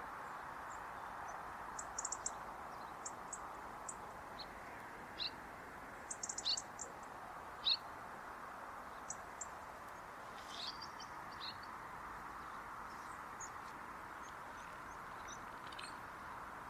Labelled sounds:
Red-rumped Swallow (Cecropis daurica)
- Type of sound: flight call